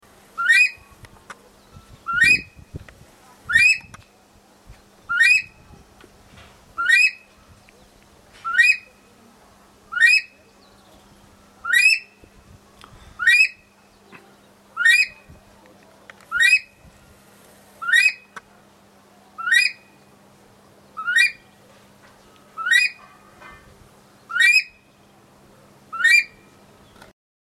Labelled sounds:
Himalayan Monal (Lophophorus impejanus)
- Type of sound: alarm call, call
- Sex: male
- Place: Sarahan, Shimla, Himachal Pradesh, India
- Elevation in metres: 2200
- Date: 2012-03-25 13:00
- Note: Call from a captive bird in Shimla, Himachal Pradesh